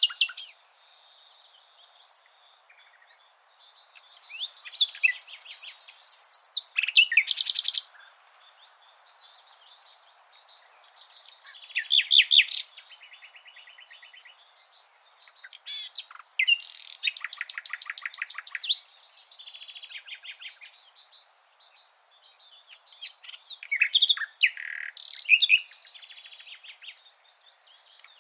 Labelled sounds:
Common Nightingale (Luscinia megarhynchos)
- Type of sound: song